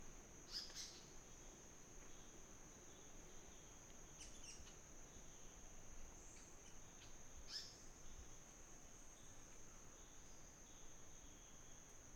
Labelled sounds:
Sao Tome Paradise Flycatcher (Terpsiphone atrochalybeia)
- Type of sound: song
- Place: Bom Successo, Sao Tome
- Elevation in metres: 1200
- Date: 2013-04-11 13:00